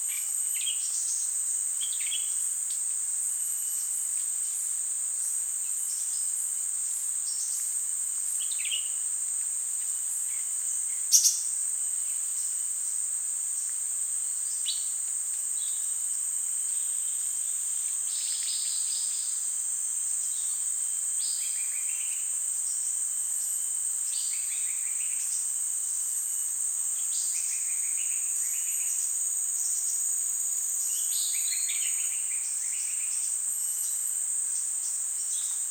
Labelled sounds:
Javan Leafbird (Chloropsis cochinchinensis)